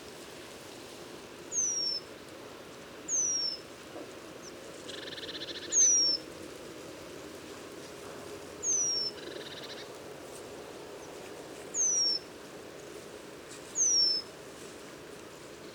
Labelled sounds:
Eurasian Penduline Tit (Remiz pendulinus)
- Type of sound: call
- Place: Papes ezers, Latvia
- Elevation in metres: 0
- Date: 2005-10-18 10:53